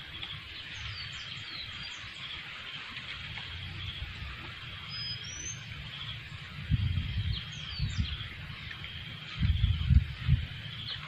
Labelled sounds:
Southern Citril (Crithagra hyposticta)